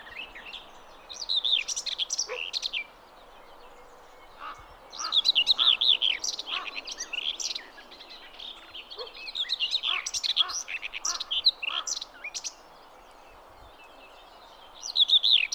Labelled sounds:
Common Whitethroat (Curruca communis)
- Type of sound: song